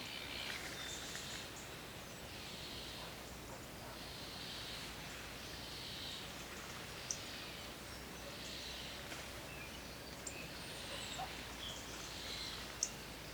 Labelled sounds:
Iberian Magpie (Cyanopica cooki)